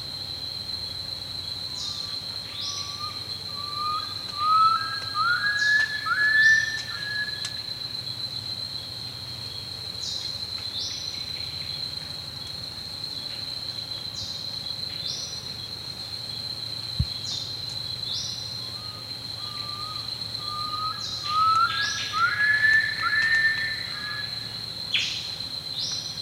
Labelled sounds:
Band-tailed Guan (Penelope argyrotis)
- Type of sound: song